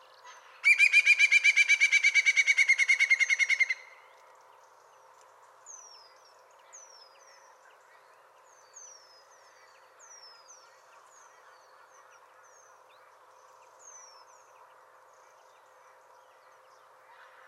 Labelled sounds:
Iberian Green Woodpecker (Picus sharpei)
- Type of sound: call